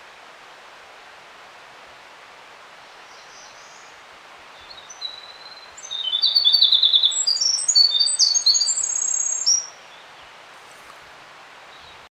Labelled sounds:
Winter Wren (Troglodytes hiemalis)
- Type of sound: song